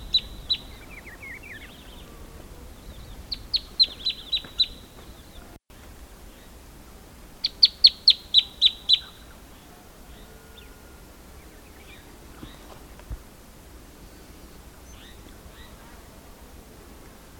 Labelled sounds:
Chaco Earthcreeper (Tarphonomus certhioides)
- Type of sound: song